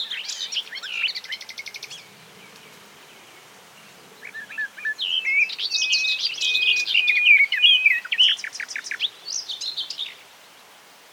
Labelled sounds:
Garden Warbler (Sylvia borin)
- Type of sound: song